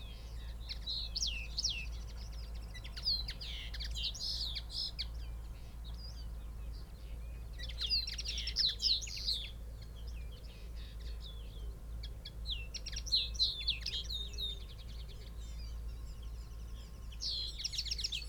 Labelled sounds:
Common Linnet (Linaria cannabina)
- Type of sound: song